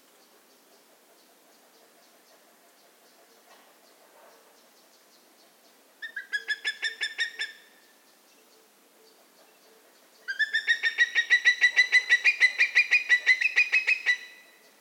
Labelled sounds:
Crowned Eagle (Stephanoaetus coronatus)
- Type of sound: call